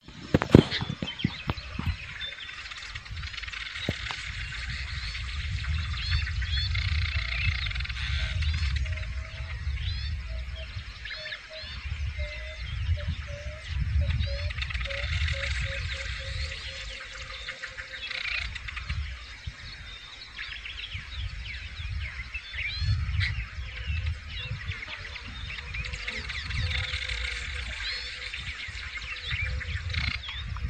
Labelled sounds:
Golden-backed Weaver (Ploceus jacksoni)
- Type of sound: song
- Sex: male
- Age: adult
- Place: Mandegee farm, oloitoktok, Kenya
- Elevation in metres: 1500
- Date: 2020-12-07 9:29